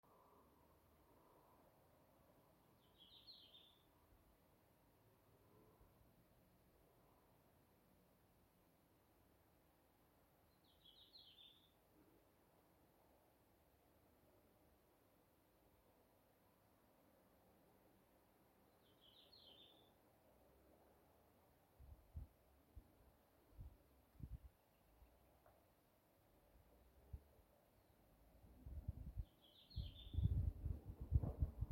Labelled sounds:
Red-flanked Bluetail (Tarsiger cyanurus)
- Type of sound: song
- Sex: male
- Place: Varmvattnet, Umeå Municipality, Västerbottens län, Sweden
- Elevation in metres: 240
- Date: 2020-06-09 09:30
- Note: Sample modifications: none Habitat: hillside, low pine trees and scarce underbrush. Was singing from near the top of a small pine. Male, 2cy